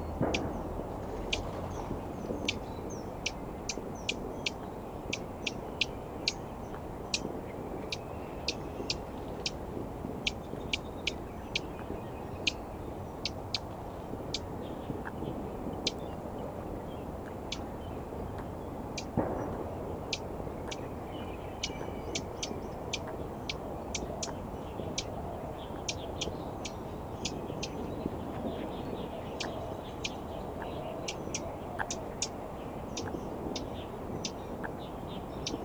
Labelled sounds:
Dusky Warbler (Phylloscopus fuscatus)
- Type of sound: call